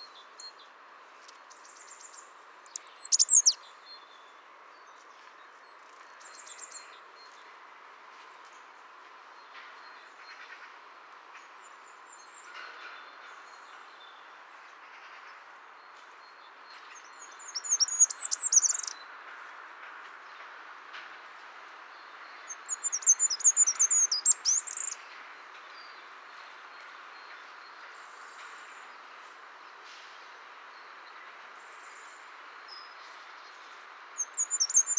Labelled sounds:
Goldcrest (Regulus regulus)
- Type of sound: song